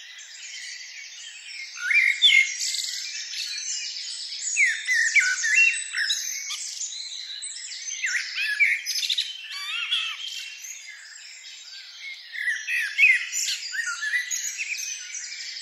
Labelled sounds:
Common Blackbird (Turdus merula)
- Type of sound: song